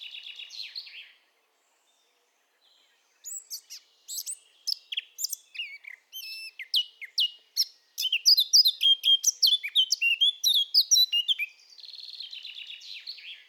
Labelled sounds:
Eurasian Blackcap (Sylvia atricapilla)
- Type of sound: song